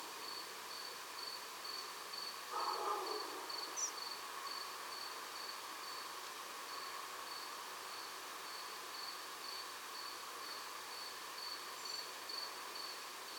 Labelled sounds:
European Pied Flycatcher (Ficedula hypoleuca)
- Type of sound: nocturnal flight call
- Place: Premià de Mar, Spain
- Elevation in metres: 0
- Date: 2022-10-01 02:30